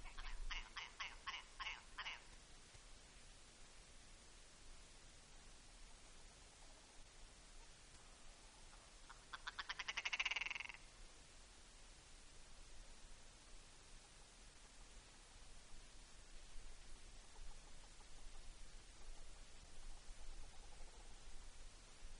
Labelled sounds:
Willow Ptarmigan (Lagopus lagopus)